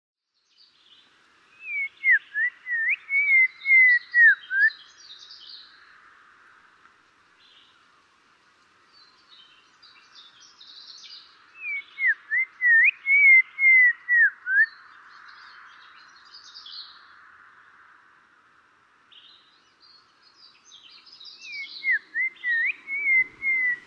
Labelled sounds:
Black-crowned Tchagra (Tchagra senegalus)
- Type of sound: song
- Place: Kurisa Moya, Tzaneen, Limpopo, South Africa
- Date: 2013-02-05 16:00